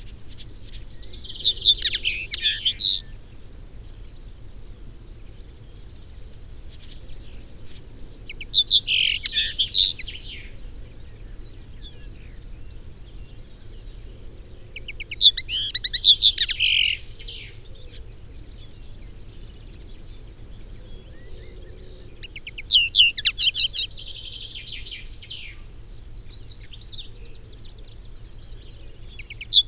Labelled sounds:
Common Linnet (Linaria cannabina)
- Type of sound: song